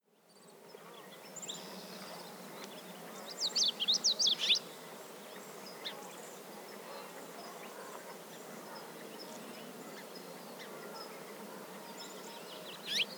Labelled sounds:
Common Yellowthroat (Geothlypis trichas)
- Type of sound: song
- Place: Rancho Palos Verdes, California, Portuguese Bend Reserve, United States
- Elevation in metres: 280
- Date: 2018-04-28 7:27